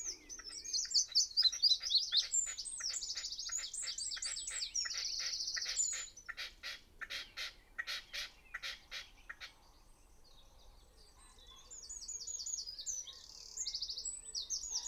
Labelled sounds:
Willow Warbler (Phylloscopus trochilus)
- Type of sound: song